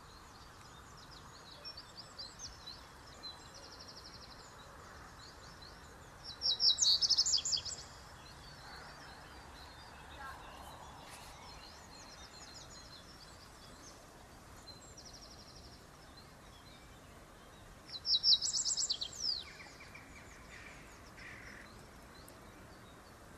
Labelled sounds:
Common Reed Bunting (Emberiza schoeniclus)
- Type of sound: song